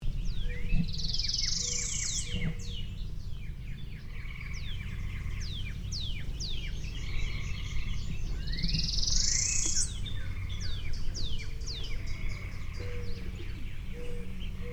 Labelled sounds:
Northern Parula (Setophaga americana)
- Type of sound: song
- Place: Marshall Township (near Marshall), Saline County, Missouri, United States
- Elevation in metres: 220
- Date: 2015-05-09